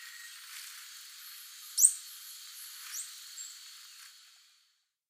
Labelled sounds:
Rufous-breasted Hermit (Glaucis hirsutus)
- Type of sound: flight call
- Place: Reserva Ecológica de Guapi Açu (REGUA), RJ, Brazil
- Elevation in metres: 30
- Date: 2015-10-20 16:30